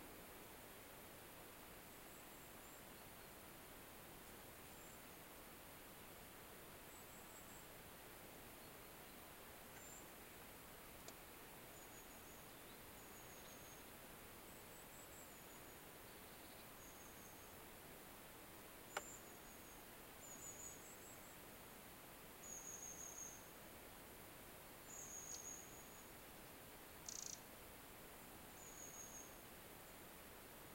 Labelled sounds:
Long-tailed Tit (Aegithalos caudatus)
- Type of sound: call
- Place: Dubrava, Brescki rajon, Brest Region, Belarus
- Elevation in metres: 160
- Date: 2021-10-11 16:53